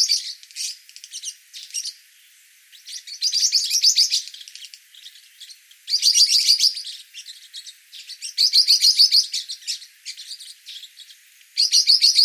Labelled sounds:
Cobalt-rumped Parrotlet (Forpus xanthopterygius)
- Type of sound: call